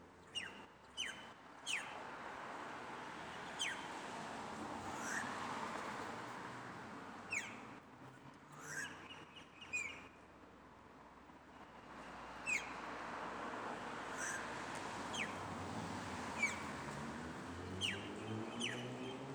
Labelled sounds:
Australasian Figbird (Sphecotheres vieilloti)
- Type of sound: song